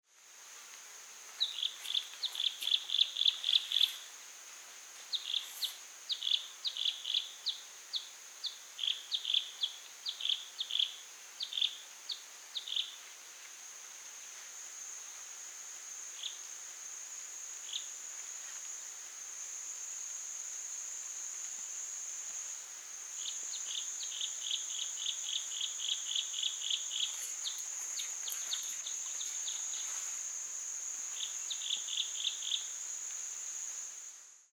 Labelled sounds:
Buff-throated Apalis (Apalis rufogularis)
- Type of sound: call, song
- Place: Sempaya, Semuliki National Park, Bundibugyo, Western Region, Uganda
- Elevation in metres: 700
- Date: 2015-03-08 11:26